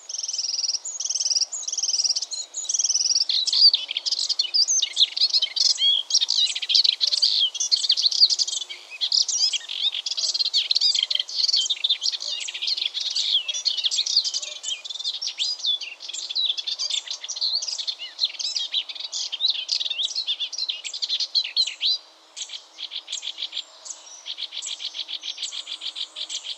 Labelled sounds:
Melodious Warbler (Hippolais polyglotta)
- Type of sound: song